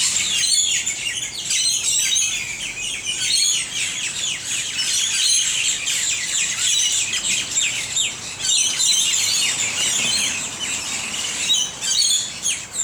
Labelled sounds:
Common Myna (Acridotheres tristis)